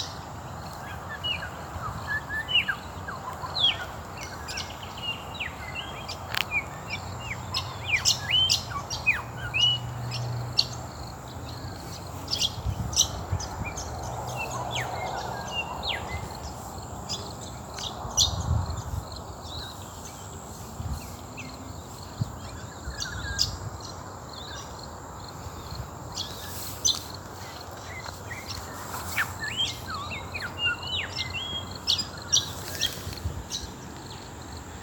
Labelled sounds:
Australasian Figbird (Sphecotheres vieilloti)
- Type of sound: song